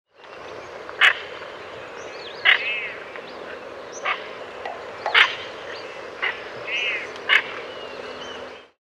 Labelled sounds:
Crested Caracara (Caracara plancus)
- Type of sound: call
- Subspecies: plancus
- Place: San Jose de las Salinas, Córdoba, Argentina
- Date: 2013-10-11 06:30